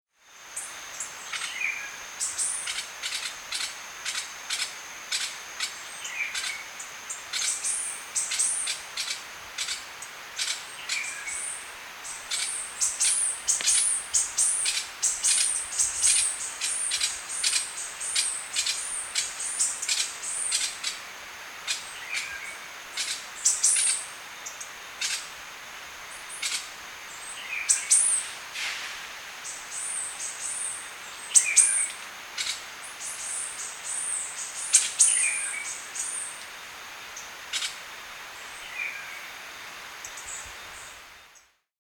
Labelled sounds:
Black-and-gold Tanager (Bangsia melanochlamys)
- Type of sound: song
- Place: PN Tatamá, Colombia
- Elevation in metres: 1600
- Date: 2010-01-01 14:00